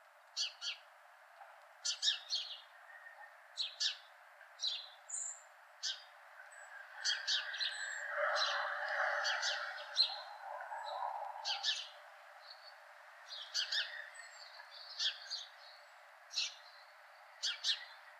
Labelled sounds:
Eurasian Tree Sparrow (Passer montanus)